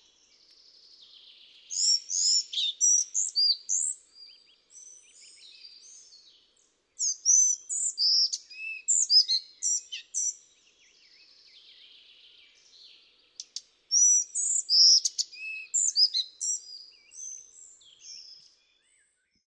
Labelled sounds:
Collared Flycatcher (Ficedula albicollis)
- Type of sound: song